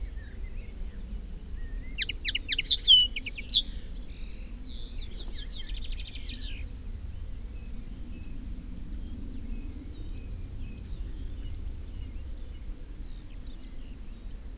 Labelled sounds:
Common Linnet (Linaria cannabina)
- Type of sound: song
- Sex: male
- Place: Ryedale District (near Helperthorpe), North Yorkshire, England, United Kingdom
- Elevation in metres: 80
- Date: 2012-06-24 05:10